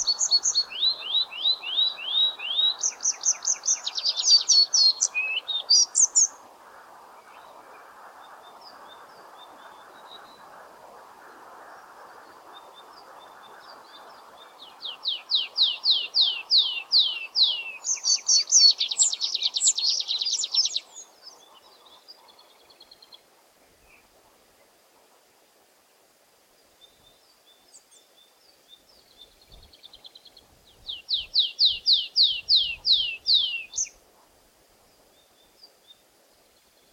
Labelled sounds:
Semicollared Flycatcher (Ficedula semitorquata)
- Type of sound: song